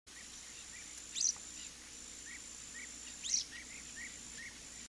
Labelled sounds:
Western Yellow Wagtail (Motacilla flava)
- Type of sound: flight call
- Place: brazo del este, sevilla, andalucía, Spain
- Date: 2016-08-13